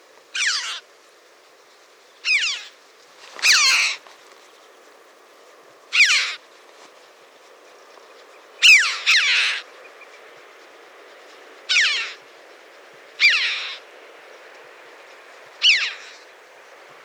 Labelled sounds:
Red-billed Chough (Pyrrhocorax pyrrhocorax)
- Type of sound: flight call
- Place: Ouessant, Finistère, Bretagne, France
- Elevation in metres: 20
- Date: 2020-08-16 09:00